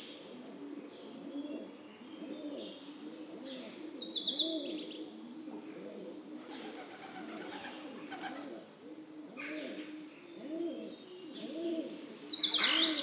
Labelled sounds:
Common Redstart (Phoenicurus phoenicurus)